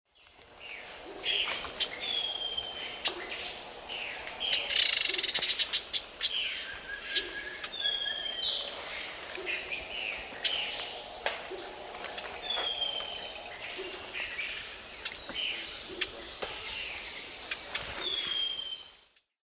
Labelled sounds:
Collared Gnatwren (Microbates collaris)
- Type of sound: alarm call, call, song
- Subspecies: perlatus
- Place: Loreto: between Iquitos and mouth of Río Napo, Peru
- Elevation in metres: 100